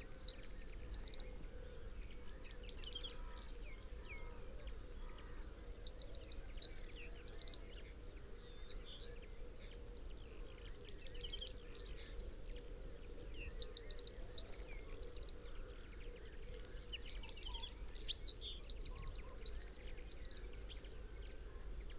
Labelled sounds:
Corn Bunting (Emberiza calandra)